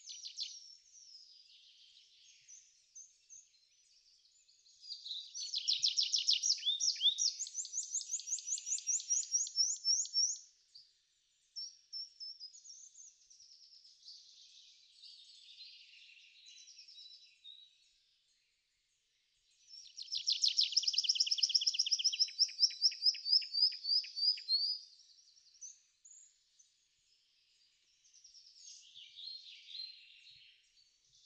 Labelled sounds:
Tree Pipit (Anthus trivialis)
- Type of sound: song